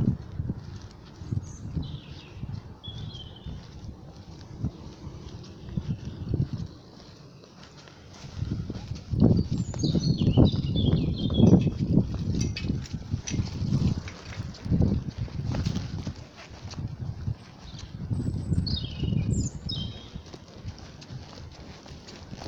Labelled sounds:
European Robin (Erithacus rubecula)